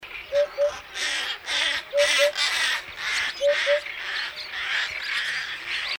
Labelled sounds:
European Roller (Coracias garrulus)
- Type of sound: call
- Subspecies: semenowi
- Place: Yekpyndy, Kazakhstan
- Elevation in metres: 360
- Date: 2011-05-26 05:30
- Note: conflict with Eurasian Hoopoe